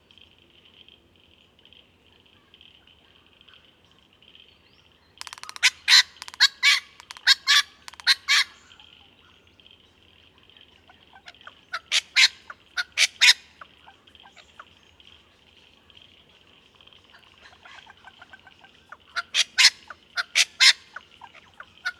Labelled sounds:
Little Wattlebird (Anthochaera chrysoptera)
- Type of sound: song